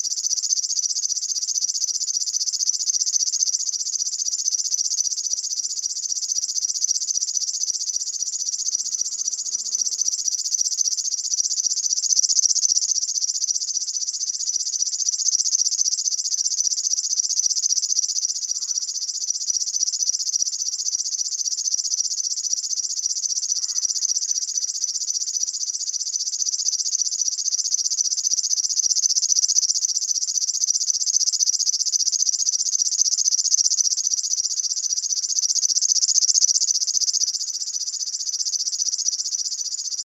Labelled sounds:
River Warbler (Locustella fluviatilis)
- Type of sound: song